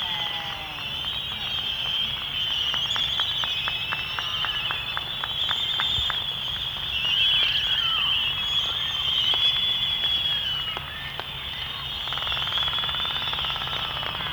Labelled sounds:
Laysan Albatross (Phoebastria immutabilis)